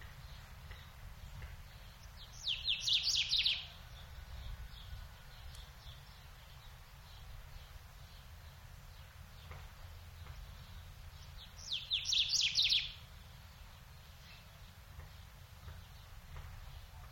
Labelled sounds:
House Bunting (Emberiza sahari)
- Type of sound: song